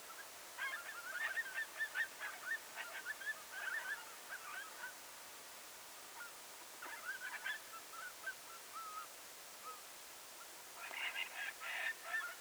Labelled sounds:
Eurasian Curlew (Numenius arquata)
- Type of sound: nocturnal flight call